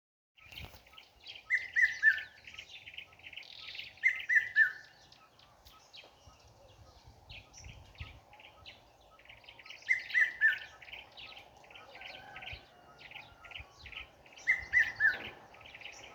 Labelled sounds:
Red-chested Cuckoo (Cuculus solitarius)
- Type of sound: call
- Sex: male
- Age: adult
- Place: Mto Wa Mbu, Karatu, Arusha Region, Tanzania
- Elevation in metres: 1300
- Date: 2021-03-05 10:30